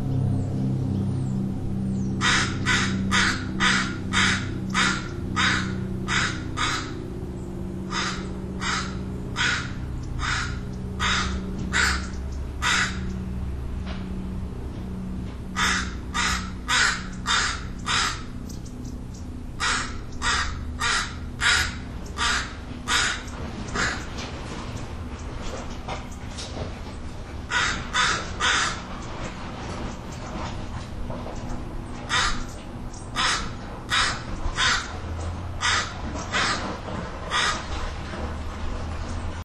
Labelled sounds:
American Crow (Corvus brachyrhynchos)
- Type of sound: call